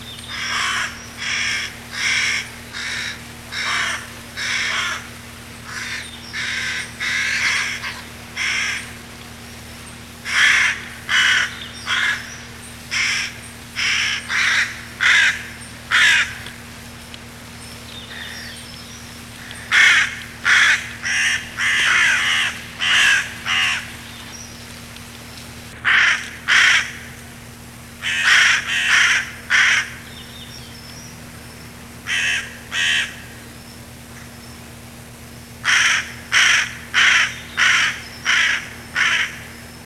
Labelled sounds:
Carrion Crow (Corvus corone)